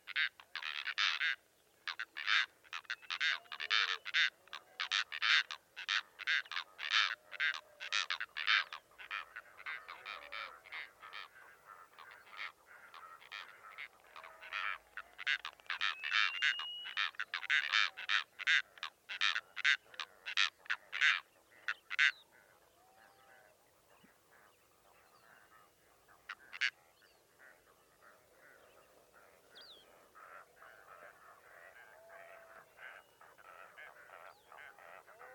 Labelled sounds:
Blue Korhaan (Eupodotis caerulescens)